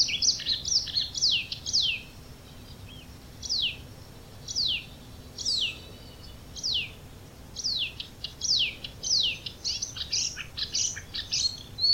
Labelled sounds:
Marsh Warbler (Acrocephalus palustris)
- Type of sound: song